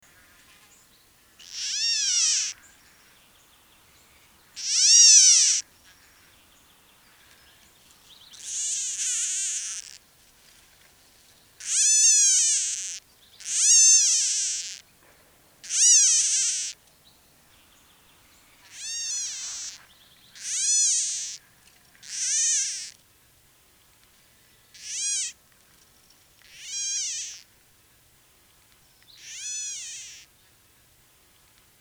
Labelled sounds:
California Gnatcatcher (Polioptila californica)
- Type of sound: call
- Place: Kabian Park, Riverside Co., California, United States
- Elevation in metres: 460
- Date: 2014-09-01 07:30
- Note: natural vocalization; calls from the same pair as in XC203737